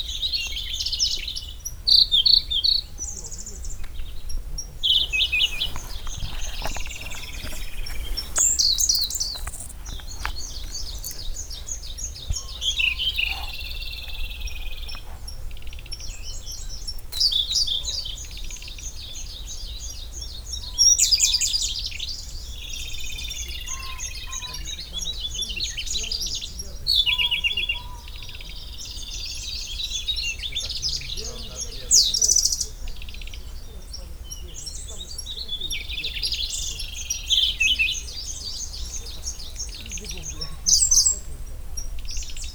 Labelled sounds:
Siberian Blue Robin (Larvivora cyane)
- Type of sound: song